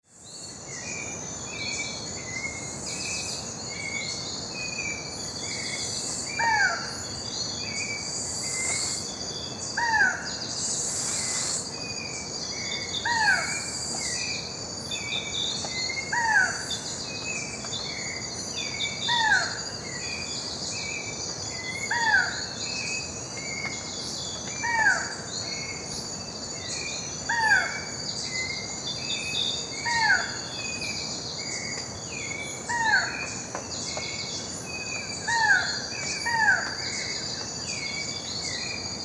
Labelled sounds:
Lined Forest Falcon (Micrastur gilvicollis)
- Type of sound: song
- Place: Morona-Santiago: e-slope Cord. de Cutucú: Unnsuants, Ecuador
- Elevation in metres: 650
- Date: 2002-01-20 6:00